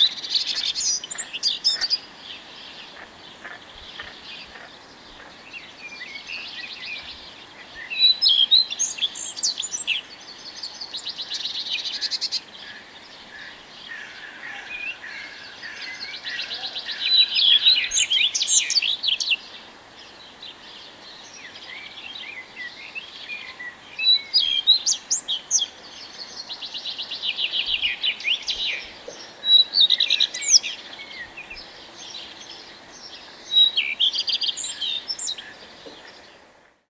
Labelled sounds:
Common Redstart (Phoenicurus phoenicurus)
- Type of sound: song